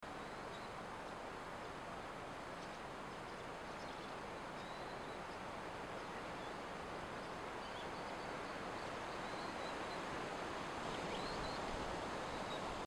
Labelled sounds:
Diamond Firetail (Stagonopleura guttata)
- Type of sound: call
- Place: Eynesbury, Victoria, Australia
- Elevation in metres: 90
- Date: 2016-10-01 15:00